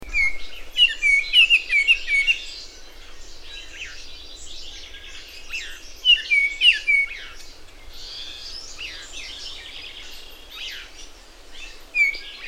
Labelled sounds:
Baltimore Oriole (Icterus galbula)
- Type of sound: song
- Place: 3 km south of Fishing Lake, SK, Canada
- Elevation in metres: 3
- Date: 2013-05-25 05:25